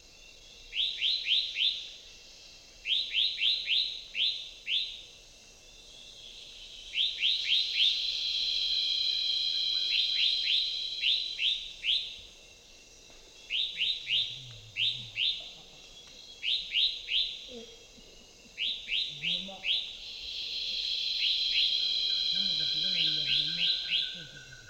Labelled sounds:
Fraser's Rufous Thrush (Stizorhina fraseri)